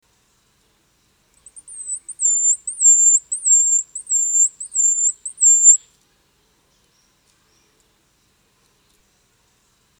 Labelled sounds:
African Spotted Creeper (Salpornis salvadori)
- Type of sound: call
- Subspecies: erlangeri
- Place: Lake Awassa, Ethiopia
- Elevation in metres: 1700
- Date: 2015-01-08 15:45
- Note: song from the same bird as in XC278227